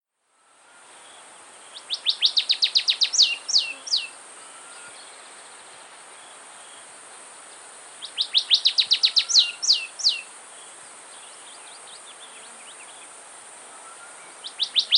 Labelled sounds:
Striped Pipit (Anthus lineiventris)
- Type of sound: song
- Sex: male
- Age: adult
- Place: Mountain Sanctuary Park, Rustenburg (near Buffelspoort), North West, South Africa
- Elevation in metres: 1500
- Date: 1995-11-10 06:00
- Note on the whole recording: A male (same individual as in XC662841; song phrases here vary slightly from in that recording) singing from within the canopy of a 3-4 m tall tree, on a well-wooded, rocky slope. A small river flows nearby. Original analogue recording digitized; modified slightly, using high pass filtering, as well as slight amplification